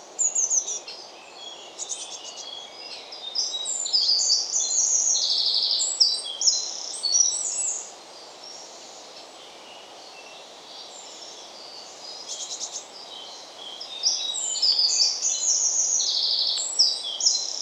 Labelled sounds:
Eurasian Wren (Troglodytes troglodytes)
- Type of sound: song